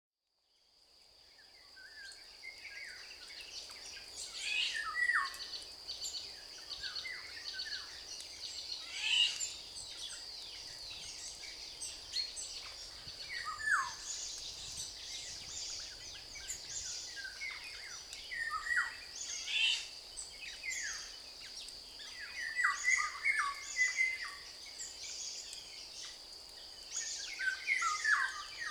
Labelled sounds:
Eurasian Golden Oriole (Oriolus oriolus)
- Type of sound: call, song
- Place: Tykocin, Podlaskie Voivodeship, Poland
- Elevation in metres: 110
- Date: 2022-05-20 09:00
- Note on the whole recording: Group of at least four individuals calling, singing and chasing each other. Recorded after small rain using Wildlife Acousitcs SM4. Habitat: Small oak forest patch growing on dunes in river valley